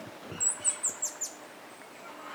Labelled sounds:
Cinnamon Hummingbird (Amazilia rutila)
- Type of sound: call
- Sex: male
- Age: adult
- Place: Lagunillas, Garabito, Provincia de Puntarenas, Costa Rica
- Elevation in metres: 60
- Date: 2024-02-11 06:00